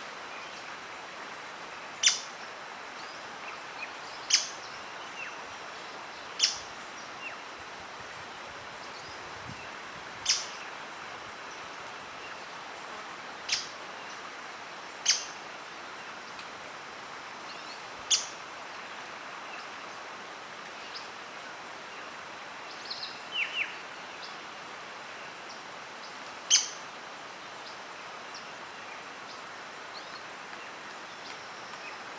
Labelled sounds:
Buff-browed Foliage-gleaner (Syndactyla rufosuperciliata)
- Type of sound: song